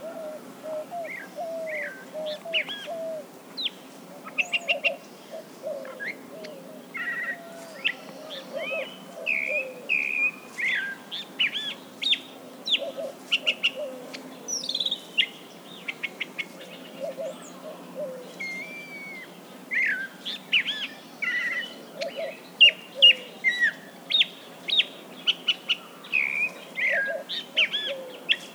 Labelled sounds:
Ocellated Thrasher (Toxostoma ocellatum)
- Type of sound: song